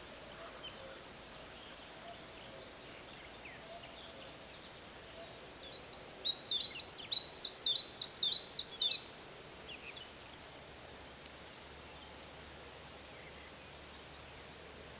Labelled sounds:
Common Chiffchaff (Phylloscopus collybita)
- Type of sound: song